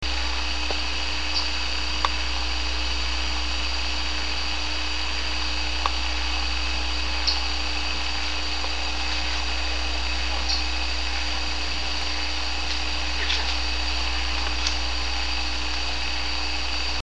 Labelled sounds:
Flavescent Warbler (Myiothlypis flaveola)
- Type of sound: call
- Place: RPPN Fazenda Brejo, Saloá, state of Pernambuco, Brazil
- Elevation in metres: 900
- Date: 2006-11-25 15:40